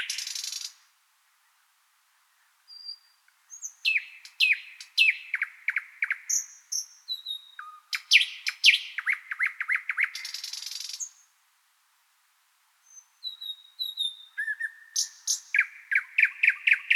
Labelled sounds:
Thrush Nightingale (Luscinia luscinia)
- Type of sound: song